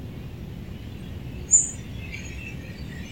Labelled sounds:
European Robin (Erithacus rubecula)
- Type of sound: flight call
- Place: Telpost Brobbelbies Zuid (Najaar) (near Uden), Uden, Noord-Brabant, Netherlands
- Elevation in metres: 20
- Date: 2021-10-01 06:30
- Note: Enige ruisonderdrukking i.v.m. de harde wind en geluid enigszins versterkt